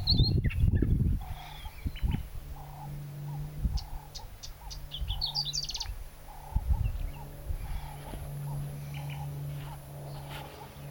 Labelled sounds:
Chestnut-vented Warbler (Curruca subcoerulea)
- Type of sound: song